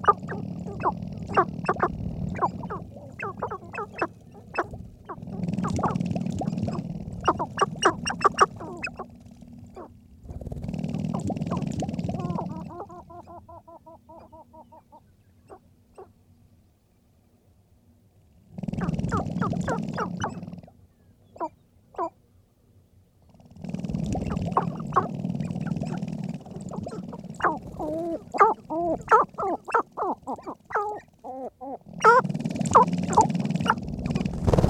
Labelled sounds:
Sharp-tailed Grouse (Tympanuchus phasianellus)
- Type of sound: song